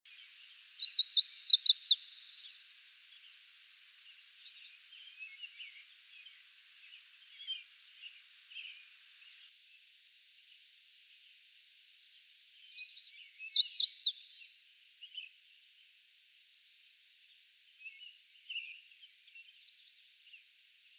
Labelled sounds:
American Yellow Warbler (Setophaga aestiva)
- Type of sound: dawn song
- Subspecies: morcomi
- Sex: male
- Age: adult
- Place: Kingston Canyon, Toiyabe Range, Nevada, United States
- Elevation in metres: 2100
- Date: 2018-06-06 04:43
- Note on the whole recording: song at dawn; singing inside a riparian thicket by a noisy stream